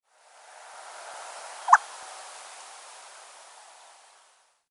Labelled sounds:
Moustached Turca (Pteroptochos megapodius)
- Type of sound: call
- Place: Farallones, Region Metropolitana, Chile
- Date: 2003-10-14